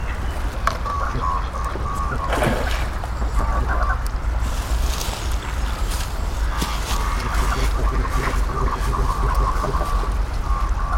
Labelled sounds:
Common Merganser (Mergus merganser)
- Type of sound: call, song
- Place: Chavannes-près-Renens, Lausanne, Vaud, Switzerland
- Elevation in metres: 380
- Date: 2016-12-24 09:00